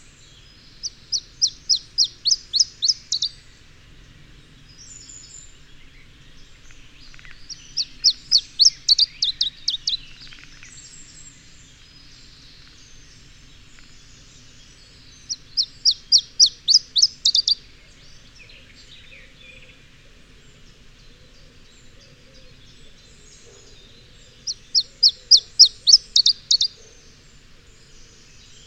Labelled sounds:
Iberian Chiffchaff (Phylloscopus ibericus)
- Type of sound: song